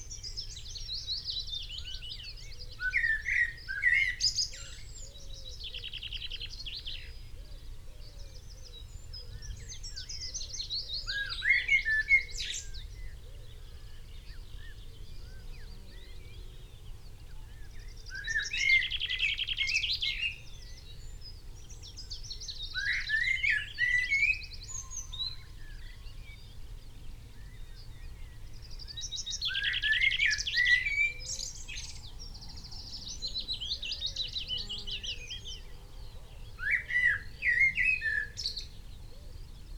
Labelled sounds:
Common Blackbird (Turdus merula)